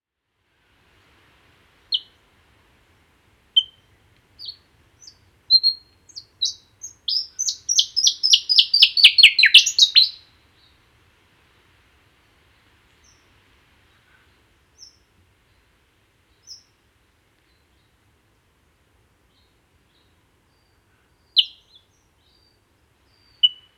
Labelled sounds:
Noisy Scrubbird (Atrichornis clamosus)
- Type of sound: song
- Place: Arpenteur Nature Reserve, Cheynes Beach, Western Australia, Australia
- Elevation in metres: 0
- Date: 2017-07-27 07:30